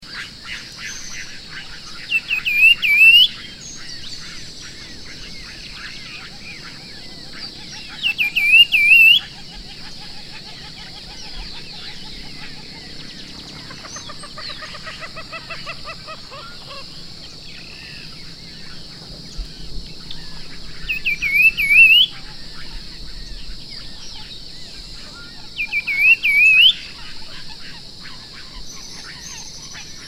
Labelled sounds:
Rufous-browed Peppershrike (Cyclarhis gujanensis)
- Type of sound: song
- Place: Reserva Ecológica de Guapi Açu (REGUA), RJ, Brazil
- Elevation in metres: 30
- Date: 2014-09-10 07:00
- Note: Short sweet song strophes from bird perched in short acacia-like tree near main wetlands pond